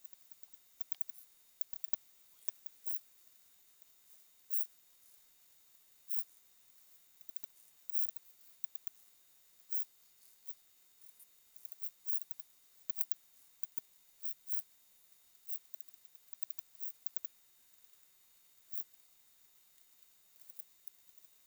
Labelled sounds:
Saw-tailed Bush-cricket (Barbitistes serricauda)
- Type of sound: calling song
- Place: Arrondissement de Lodève (near Montpeyroux), Hérault, Occitanie, France
- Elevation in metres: 850
- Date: 2023-07-09 20:00